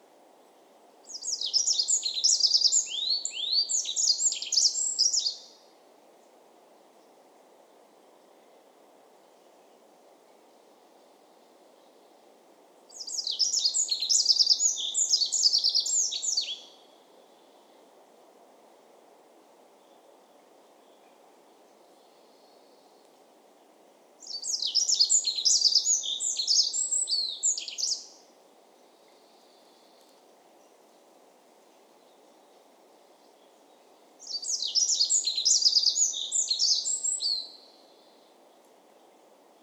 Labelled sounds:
Olive-backed Pipit (Anthus hodgsoni)
- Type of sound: song
- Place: Gorod Severoural'sk, Sverdlovskaya oblast', Russian Federation
- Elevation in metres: 300
- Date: 2018-06-11 06:30